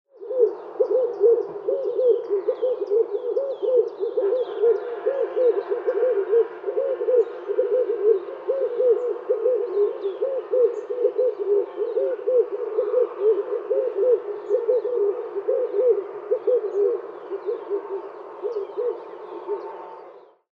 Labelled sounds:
Red-eyed Dove (Streptopelia semitorquata)
- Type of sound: song
- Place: Creighton area, Kwazulu-Natal, South Africa
- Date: 2014-10-30 08:00